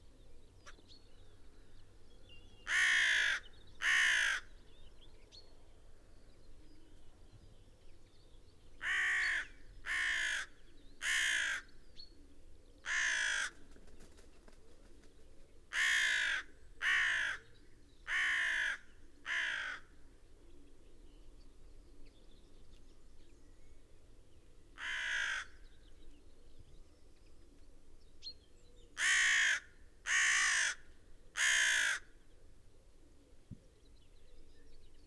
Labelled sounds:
Carrion Crow (Corvus corone)
- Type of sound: call, flight call
- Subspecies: corone
- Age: adult
- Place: Ryedale District (near West Lutton), North Yorkshire, England, United Kingdom
- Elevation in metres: 90
- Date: 2023-06-18 07:36